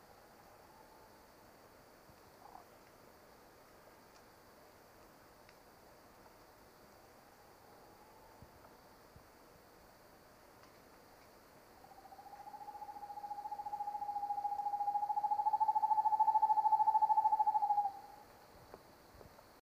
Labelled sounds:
Black-capped Screech Owl (Megascops atricapilla)
- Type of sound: song